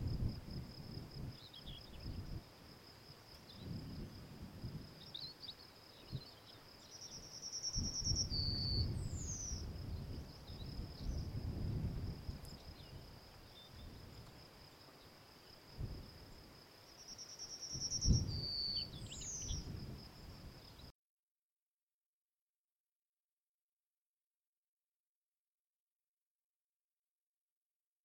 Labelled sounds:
Yellowhammer (Emberiza citrinella)
- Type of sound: song